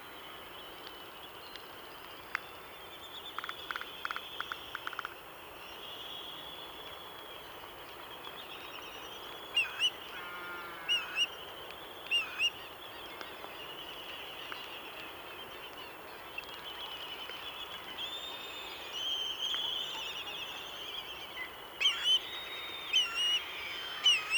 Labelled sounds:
Bristle-thighed Curlew (Numenius tahitiensis)
- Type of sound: call